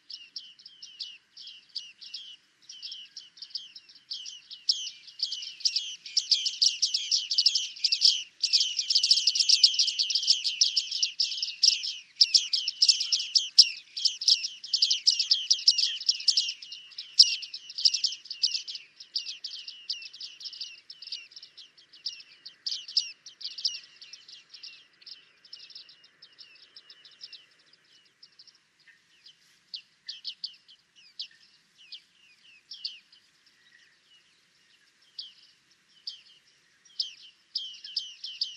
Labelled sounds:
Bearded Reedling (Panurus biarmicus)